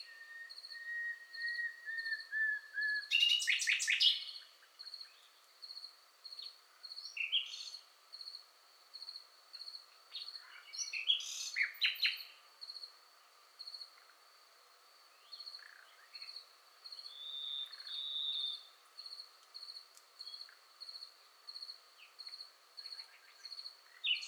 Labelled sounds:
Common Nightingale (Luscinia megarhynchos)